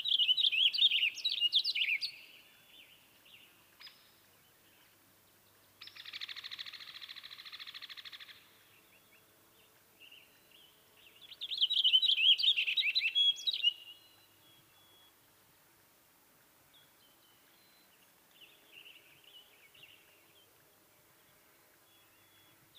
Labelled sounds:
Cassin's Finch (Haemorhous cassinii)
- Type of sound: song